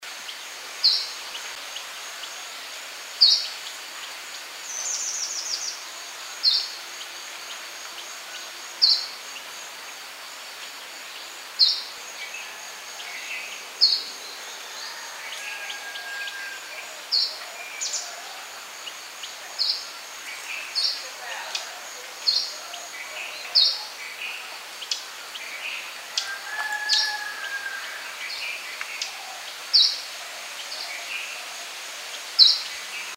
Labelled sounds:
Greenish Warbler (Phylloscopus trochiloides)
- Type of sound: call
- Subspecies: trochiloides
- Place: Wildgrass Lodge, Golaghat, Assam, India
- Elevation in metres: 90
- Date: 2012-11-25 07:00
- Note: In the lodge grounds in mixed forest and bamboo